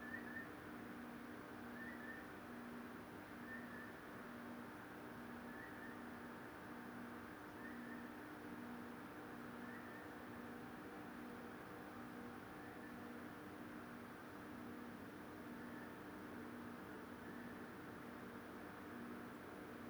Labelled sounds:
Eurasian Curlew (Numenius arquata)
- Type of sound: nocturnal flight call